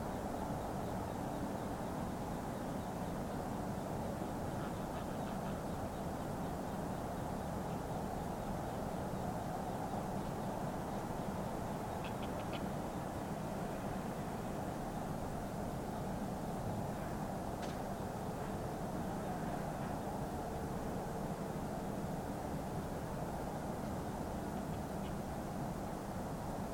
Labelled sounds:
Greylag Goose (Anser anser)
- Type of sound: nocturnal flight call